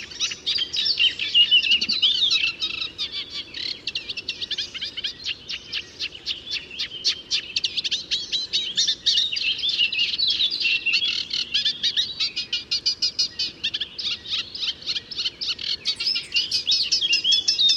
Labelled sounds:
Eurasian Reed Warbler (Acrocephalus scirpaceus)
- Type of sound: song